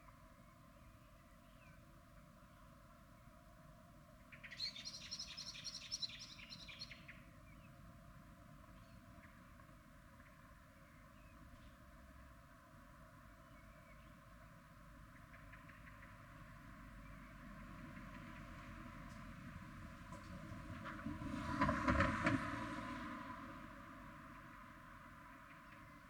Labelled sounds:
Common Blackbird (Turdus merula)